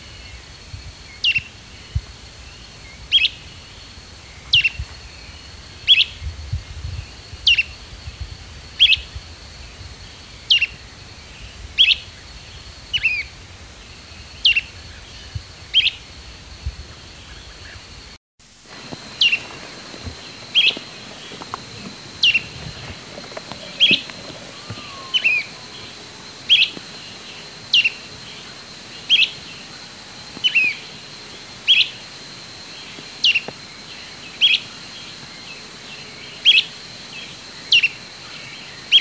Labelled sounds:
Bran-colored Flycatcher (Myiophobus fasciatus)
- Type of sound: dawnsong